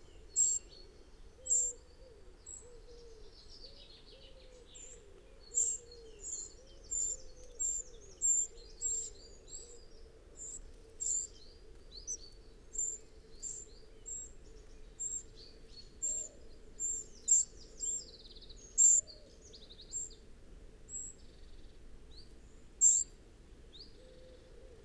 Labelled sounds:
Eurasian Wren (Troglodytes troglodytes)
- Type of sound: call